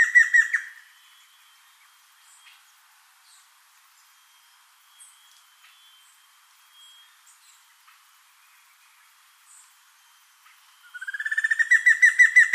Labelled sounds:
Giant Antshrike (Batara cinerea)
- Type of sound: song